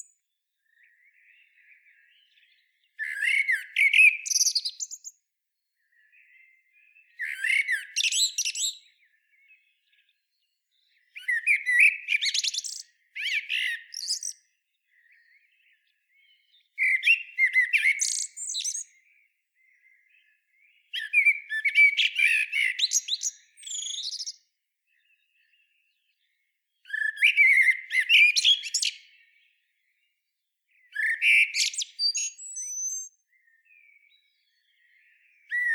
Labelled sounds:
Common Blackbird (Turdus merula)
- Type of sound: song